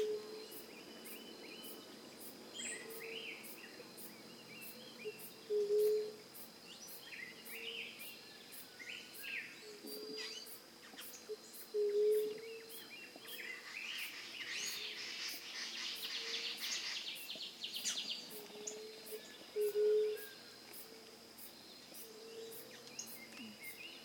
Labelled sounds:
White-tipped Dove (Leptotila verreauxi)
- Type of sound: song